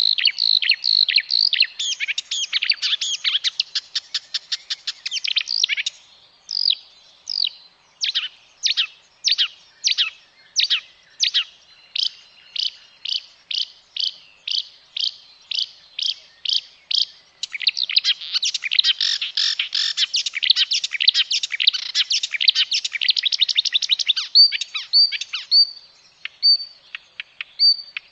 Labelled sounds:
Marsh Warbler (Acrocephalus palustris)
- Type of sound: song